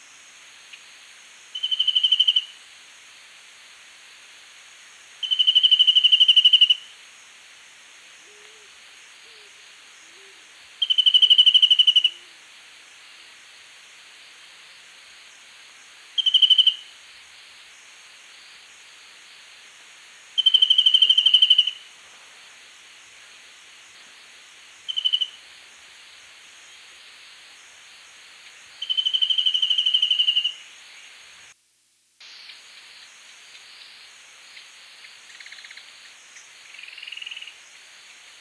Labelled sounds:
Trilling Gnatwren (Ramphocaenus melanurus)
- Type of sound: call, song
- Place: Rio dos Frades, Trancoso, Bahia, Brazil
- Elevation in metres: 50
- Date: 1997-09-20 7:50
- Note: DCB 181-10, natural and after play-back